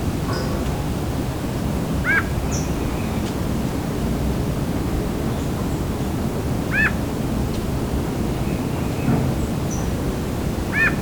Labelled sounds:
White-necked Thrush (Turdus albicollis)
- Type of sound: call